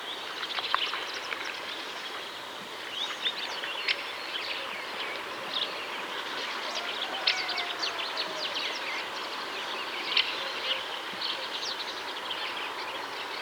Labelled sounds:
Great Spotted Woodpecker (Dendrocopos major)
- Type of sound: call
- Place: Rogliano, Haute-Corse, Corse, France
- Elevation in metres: 0
- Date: 2019-04-06 07:00